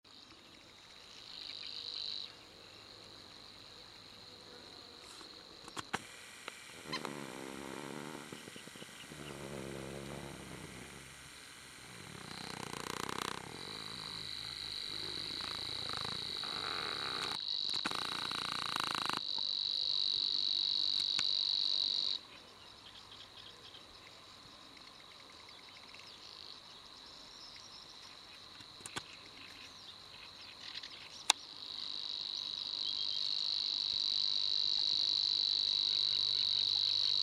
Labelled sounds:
Savi's Warbler (Locustella luscinioides)
- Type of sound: song
- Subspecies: luscinioides
- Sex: male
- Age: adult
- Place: Toky, Pidvolochys'kyi district, Ternopil's'ka oblast, Ukraine
- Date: 2021-05-09 19:44